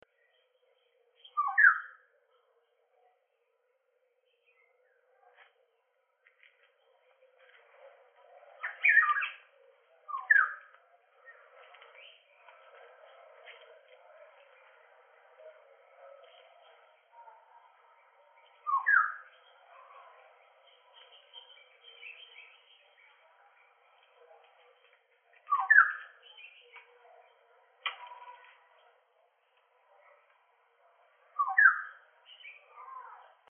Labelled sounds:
Black-hooded Oriole (Oriolus xanthornus)
- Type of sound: call, song
- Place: Aldona, North Goa, Goa, India
- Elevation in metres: 0
- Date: 2012-05-18 16:00